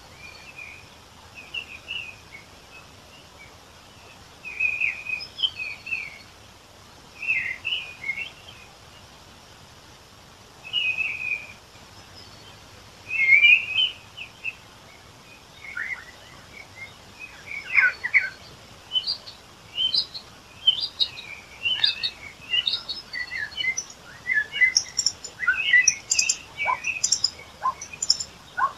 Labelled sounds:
Common Starling (Sturnus vulgaris)
- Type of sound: song